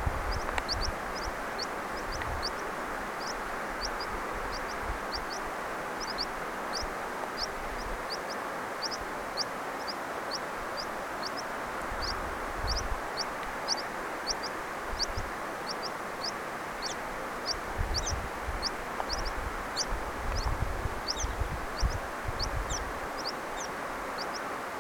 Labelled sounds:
Buff-bellied Pipit (Anthus rubescens)